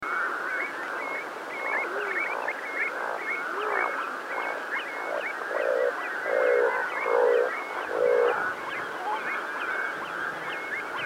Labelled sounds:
Asian Dowitcher (Limnodromus semipalmatus)
- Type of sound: call
- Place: Bayankhongor, Mongolia
- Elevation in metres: 1300
- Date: 2017-05-29 04:40
- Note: calling whilst standing in shallow water